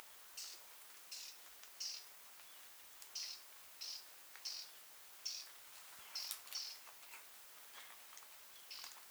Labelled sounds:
Aberrant Bush Warbler (Horornis flavolivaceus)
- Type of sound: call
- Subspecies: intricatus
- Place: Emei Shan, Sichuan, China
- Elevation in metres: 2700
- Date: 2022-07-24 15:14